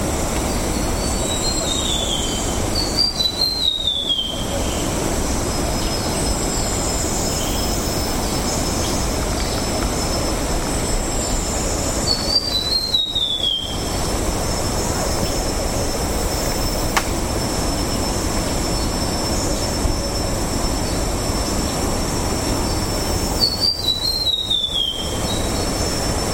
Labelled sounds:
Brown Fulvetta (Alcippe brunneicauda)
- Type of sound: song
- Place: Poring Hot Springs, Sabah, Borneo, Malaysia
- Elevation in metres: 460
- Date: 2012-11-30 10:30